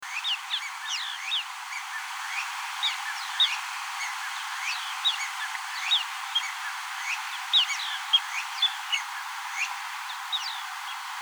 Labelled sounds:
Chinese Bamboo Partridge (Bambusicola thoracicus)
- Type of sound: song
- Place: Jinyinpu of Bamianshan NR, Chenzhou Shi, Hunan Sheng, China
- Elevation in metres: 1000
- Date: 2014-05-04 07:30